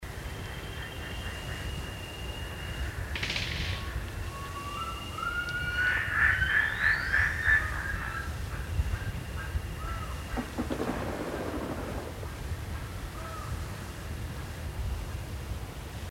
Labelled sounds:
Band-tailed Guan (Penelope argyrotis)
- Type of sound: song
- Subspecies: colombiana
- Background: Chamaepetes goudotii (wing rattle and song), Micrastur semitorquatus (song)
- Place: Magdalena: San Lorenzo ridge, Sierra Nevada de Santa Marta, Colombia
- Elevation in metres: 2220
- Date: 2007-02-07 05:53
- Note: Humid forest. Krabbe (2008) cut 3. Tape reference: A 163-165